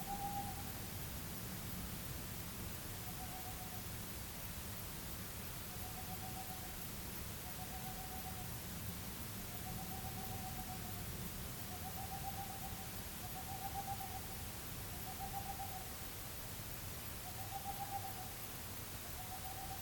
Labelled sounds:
Boreal Owl (Aegolius funereus)